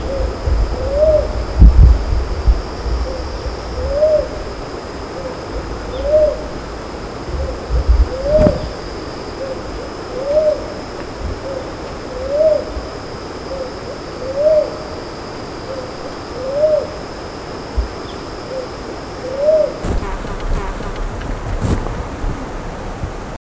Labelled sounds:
Philippine Cuckoo-Dove (Macropygia tenuirostris)
- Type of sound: call